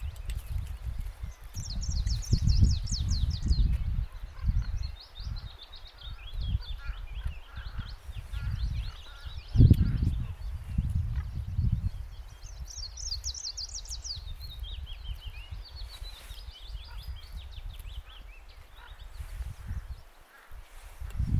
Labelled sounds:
Greenish Warbler (Phylloscopus trochiloides)
- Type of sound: song
- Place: Lågskär, Lemland, Finland
- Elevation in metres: 10
- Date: 2016-05-14 13:30